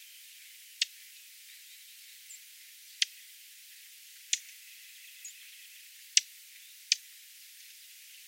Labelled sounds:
Dark-eyed Junco (Junco hyemalis)
- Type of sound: call
- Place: Madera Canyon, Santa Cruz Co., Arizona, United States
- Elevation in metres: 1500
- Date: 2015-03-21 15:30